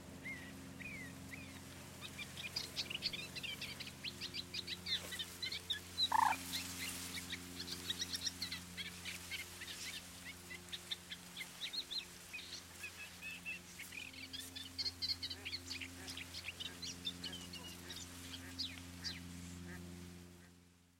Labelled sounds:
Moustached Warbler (Acrocephalus melanopogon)
- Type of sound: song
- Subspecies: melanopogon
- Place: Mauguio, Hérault, Occitanie, France
- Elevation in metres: 0
- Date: 2018-11-16 13:00